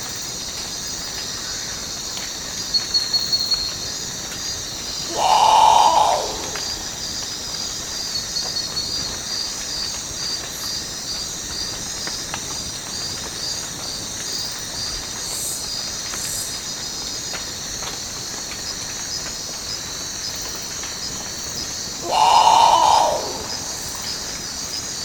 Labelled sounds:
Great Potoo (Nyctibius grandis)
- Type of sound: song